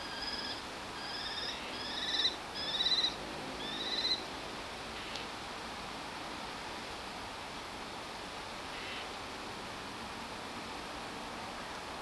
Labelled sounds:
Common Kestrel (Falco tinnunculus)
- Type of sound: call